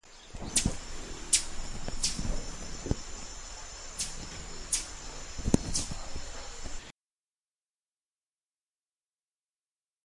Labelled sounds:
Gould's Jewelfront (Heliodoxa aurescens)
- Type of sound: song or call
- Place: Gareno Lodge, 80km east of Tena, Napo, Ecuador
- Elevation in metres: 400
- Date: 2007-07-03 15:20